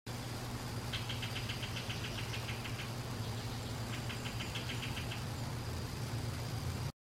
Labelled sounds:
Ringed Kingfisher (Megaceryle torquata)
- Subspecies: torquata
- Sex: male
- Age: adult
- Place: Dagua, Valle del Cauca, Colombia
- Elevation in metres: 1400
- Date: 2021-09-18 07:15
- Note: Bird sat on a wire. Audio was extracted from a video